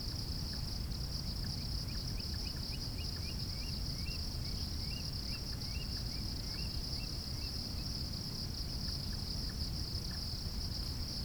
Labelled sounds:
Indian Stone-curlew (Burhinus indicus)
- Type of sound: call
- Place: Hoà Thắng (near Phan Thiet), Bắc Bình District, Bình Thuận, Vietnam
- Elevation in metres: 20
- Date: 2023-02-07 23:00